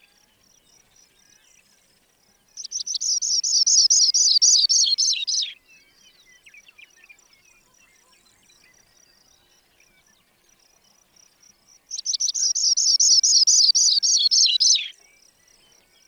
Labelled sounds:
Sprague's Pipit (Anthus spragueii)
- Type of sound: song